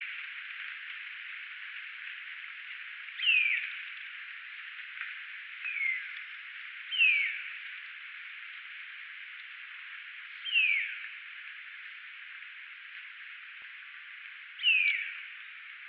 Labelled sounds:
Crane Hawk (Geranospiza caerulescens)
- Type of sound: call
- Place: Río Mono Bridge, Bayano, Eastern Panama, Panama
- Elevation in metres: 90
- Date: 2015-02-24 08:30
- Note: Recorded with Sony PCM-M10 buil-in mics. File has been filtered with High Pass EQ and Amplified